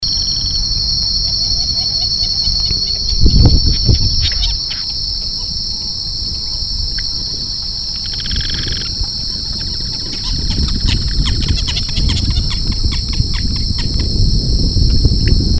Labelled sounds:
Wattled Jacana (Jacana jacana)
- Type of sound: call, song
- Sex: female, male
- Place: Piracicaba, São Paulo, Brazil
- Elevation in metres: 460
- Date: 2013-02-26 09:00